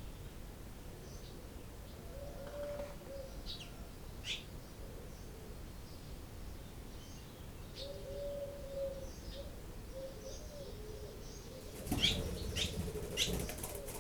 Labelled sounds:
Barn Swallow (Hirundo rustica)